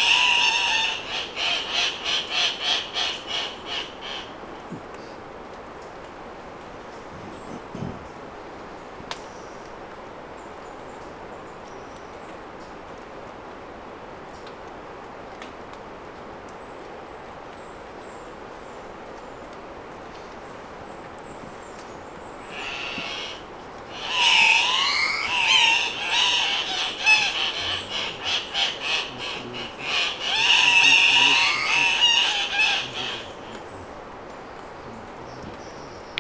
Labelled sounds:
Andean Cock-of-the-rock (Rupicola peruvianus)
- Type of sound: song